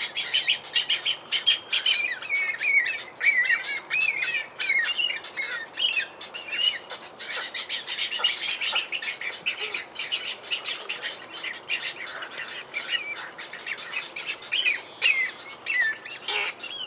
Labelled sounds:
Western Cattle Egret (Bubulcus ibis)
- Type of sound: begging call